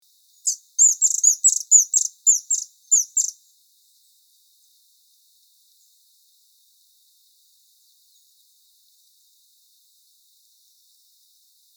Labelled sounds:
Black-capped Tyrannulet (Phyllomyias nigrocapillus)
- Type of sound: song
- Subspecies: nigrocapillus
- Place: Reserva Tapichalaca, Valladolid, Zamora-Chinchipe, Ecuador
- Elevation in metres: 2500
- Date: 2007-12-28 07:30